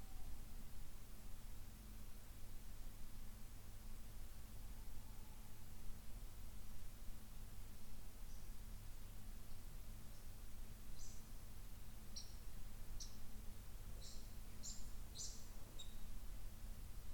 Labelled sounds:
Eurasian Woodcock (Scolopax rusticola)